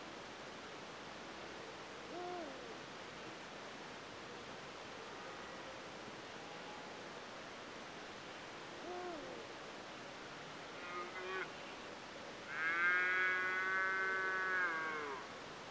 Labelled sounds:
Eurasian Eagle-Owl (Bubo bubo)
- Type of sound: song
- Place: Tierra de Trujillo (near La Aldea del Obispo), Cáceres, Extremadura, Spain
- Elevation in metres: 400
- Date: 2019-01-10 00:47